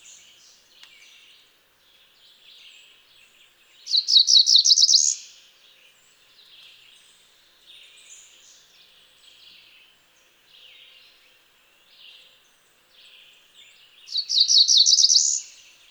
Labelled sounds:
Cerulean Warbler (Setophaga cerulea)
- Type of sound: song